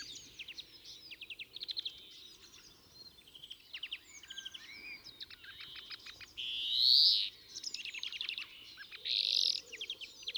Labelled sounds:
European Greenfinch (Chloris chloris)
- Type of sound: song